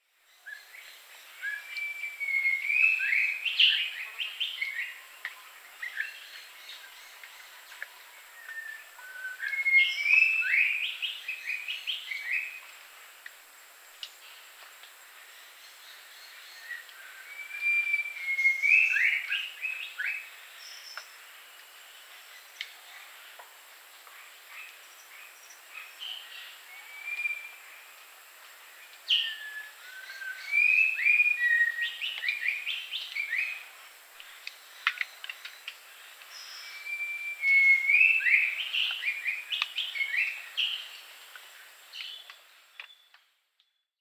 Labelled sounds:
Rufous-tailed Shama (Copsychus pyrropygus)
- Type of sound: song
- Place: Lower Kinabatangan River, Sabah, Borneo, Malaysia
- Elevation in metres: 20
- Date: 2015-07-23 17:30